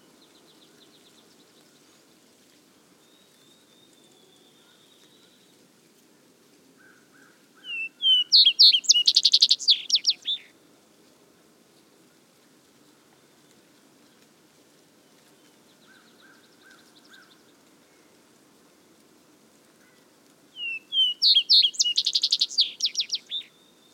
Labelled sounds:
Vesper Sparrow (Pooecetes gramineus)
- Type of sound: song